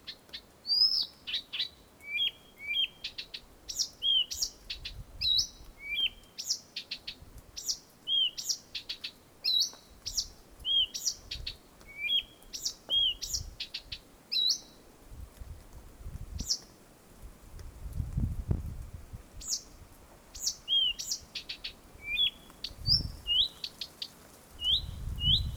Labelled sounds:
Blyth's Reed Warbler (Acrocephalus dumetorum)
- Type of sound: song